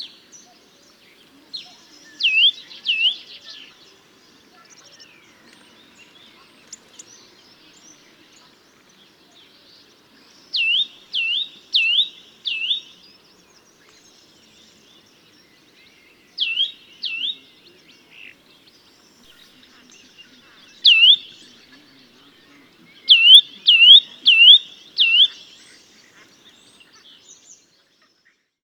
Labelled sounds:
Eurasian Nuthatch (Sitta europaea)
- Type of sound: song